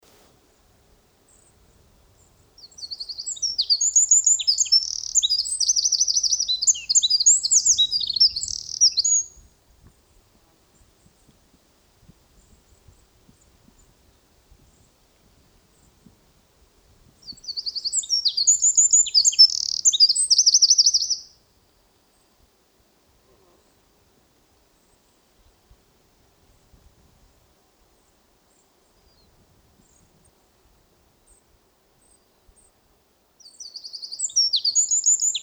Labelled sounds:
Eurasian Wren (Troglodytes troglodytes)
- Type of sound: song
- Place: Helgøya, Ringsaker, Hedmark, Norway
- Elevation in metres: 280
- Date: 2017-04-14 11:25